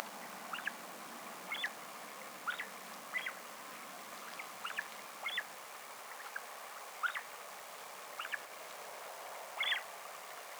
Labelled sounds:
Lichtenstein's Sandgrouse (Pterocles lichtensteinii)
- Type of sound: call
- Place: Bou Moussi, Tata Province, Souss-Massa, Morocco
- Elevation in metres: 500
- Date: 2021-11-16 18:30